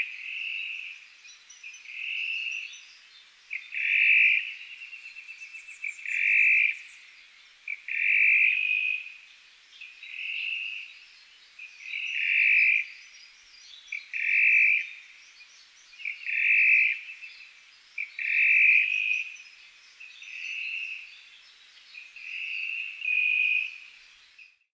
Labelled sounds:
Junin Antpitta (Grallaria obscura)